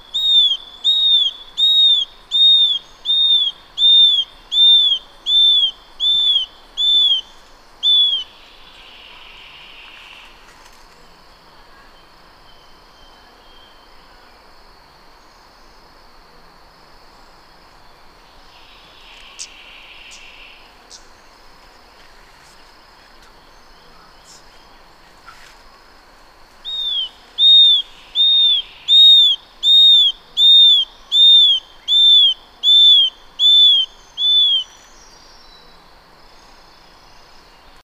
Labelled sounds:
White-eared Bronze Cuckoo (Chrysococcyx meyerii)
- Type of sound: song